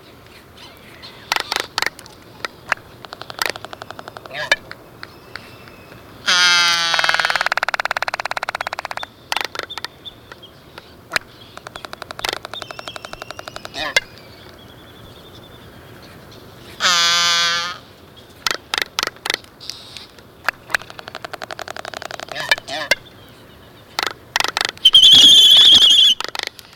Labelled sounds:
Laysan Albatross (Phoebastria immutabilis)